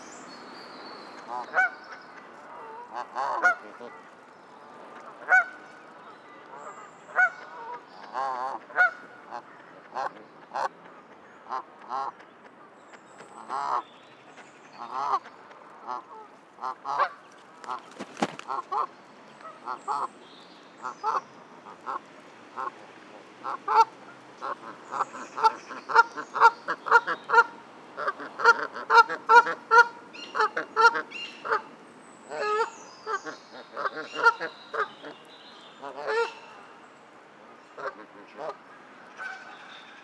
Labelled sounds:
Canada Goose (Branta canadensis)
- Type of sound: call
- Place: West Park, Wolverhampton, United Kingdom
- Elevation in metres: 130
- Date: 2024-02-14 08:58